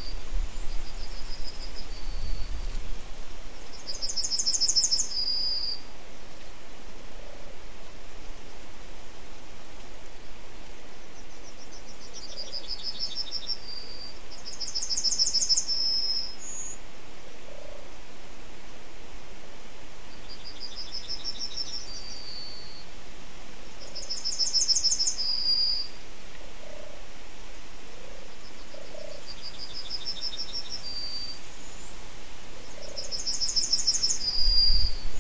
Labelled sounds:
Yellowhammer (Emberiza citrinella)
- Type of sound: song